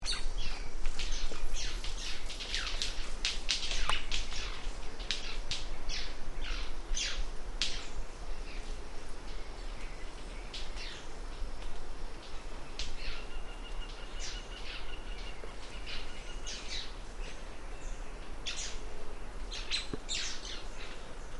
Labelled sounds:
White-bearded Manakin (Manacus manacus)
- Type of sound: song
- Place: Reserva Ecológica de Guapi Açu (REGUA), RJ, Brazil
- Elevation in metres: 30
- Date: 2011-12-07 09:10
- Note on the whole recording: Mechanically produced wing snaps and churring notes. Recorded from the footpaths that encircle the large wetlands on the main reserve grounds